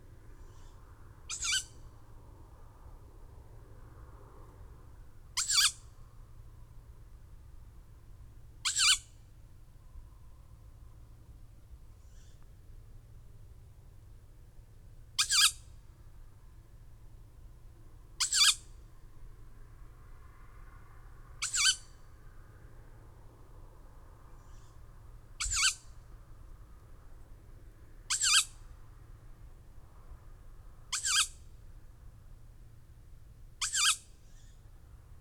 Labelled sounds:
Tawny Owl (Strix aluco)
- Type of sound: call